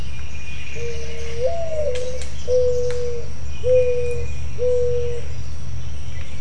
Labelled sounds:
Mourning Dove (Zenaida macroura)
- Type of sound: call
- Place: Hendrix Habitat - Fairview, Williamson County, Tennessee, United States
- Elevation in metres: 260
- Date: 2020-06-29 07:00